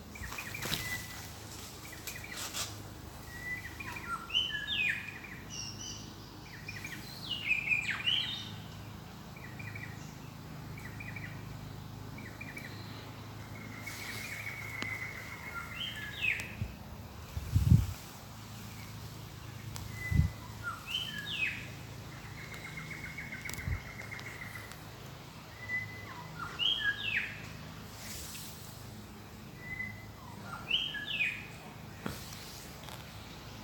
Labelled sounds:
Grey Shrikethrush (Colluricincla harmonica)
- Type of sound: song